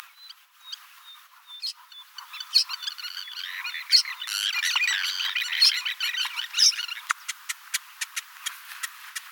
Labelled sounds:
Little Weaver (Ploceus luteolus)
- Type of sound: begging call, call
- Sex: female, male
- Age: adult, juvenile
- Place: Ziway, East Shewa, ኦሮሚያ, Ethiopia
- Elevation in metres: 1600
- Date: 2019-11-08 13:30
- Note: Several individuals in bushes growing along an earthen extension into the marshes along the lake. An adult male and female are calling and responding to begging calls from an juvenile. The male has fed the juvenile on two occasions and the female is feeding the juvenile in this recording